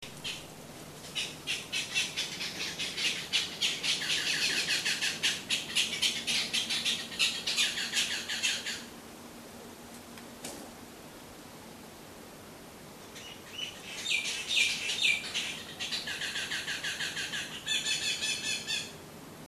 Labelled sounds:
Seychelles Bulbul (Hypsipetes crassirostris)
- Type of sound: call
- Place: Morne Seychelles National Park, Mahe, Seychelles
- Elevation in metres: 5
- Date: 2012-04-20
- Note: Common in forest. Noisy flock. Juvenile present